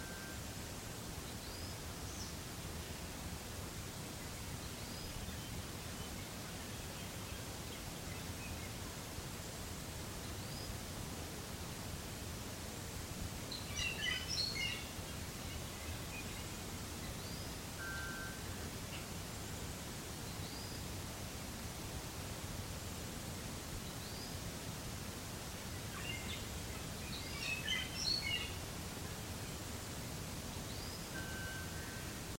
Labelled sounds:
Golden-tufted Mountain Grackle (Macroagelaius imthurni)
- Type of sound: song